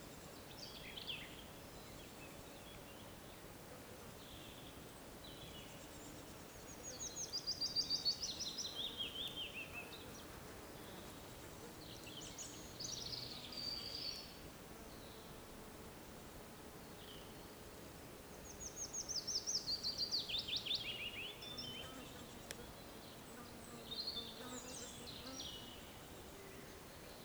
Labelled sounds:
Willow Warbler (Phylloscopus trochilus)
- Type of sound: song